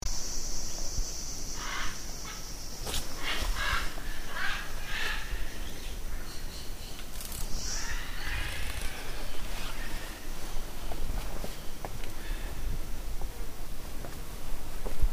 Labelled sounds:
Military Macaw (Ara militaris)
- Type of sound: alarm call
- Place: Salvador Mazza, Argentina
- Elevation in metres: 600
- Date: 2013-01-23 11:00